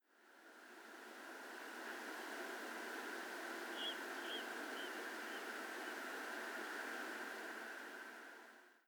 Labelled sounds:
Water Rail (Rallus aquaticus)
- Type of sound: flight call
- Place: Tychy Hetmańska (near Tychy), Tychy, śląskie, Poland
- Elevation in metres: 260
- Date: 2019-06-04 22:12
- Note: Nocturnal recording in the city, high and low pass filters, ZOOm H1